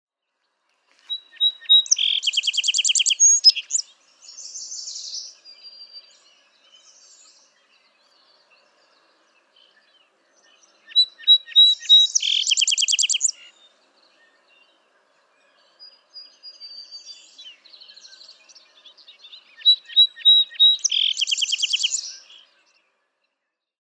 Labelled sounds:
Song Sparrow (Melospiza melodia)
- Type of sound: song
- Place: Plum Island, Newbury, Essex County, Massachusetts, United States
- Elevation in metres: 15
- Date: 2018-06-25 10:00